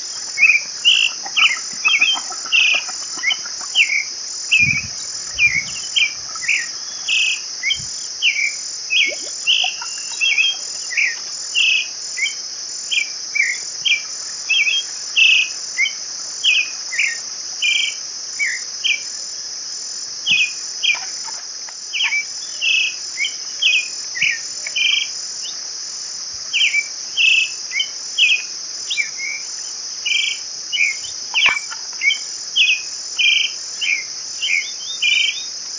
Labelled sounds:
Creamy-bellied Thrush (Turdus amaurochalinus)
- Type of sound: song